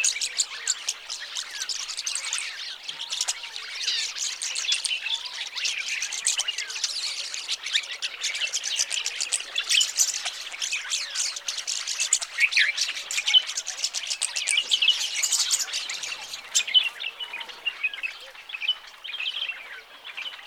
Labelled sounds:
Rosy Starling (Pastor roseus)
- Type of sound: song